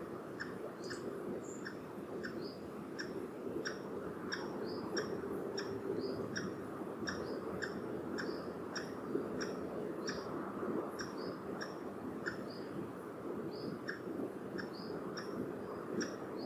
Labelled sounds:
Grey-headed Woodpecker (Picus canus)